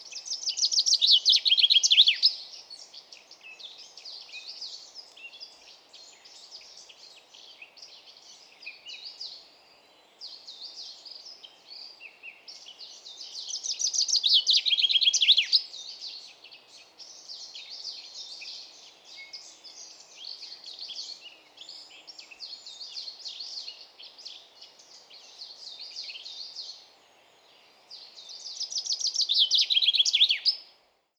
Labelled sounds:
Common Chaffinch (Fringilla coelebs)
- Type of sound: song